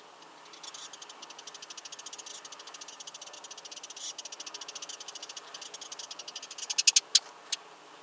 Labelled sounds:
Sardinian Warbler (Curruca melanocephala)
- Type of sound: alarm call, long alarm call
- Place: Port-Vendres, Pyrénées-Orientales, Occitanie, France
- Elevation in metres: 50
- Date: 2018-05-20 06:30